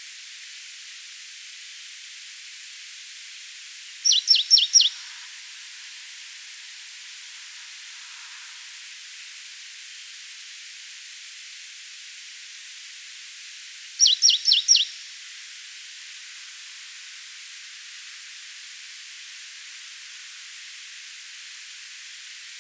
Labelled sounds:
Dusky Warbler (Phylloscopus fuscatus)
- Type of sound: song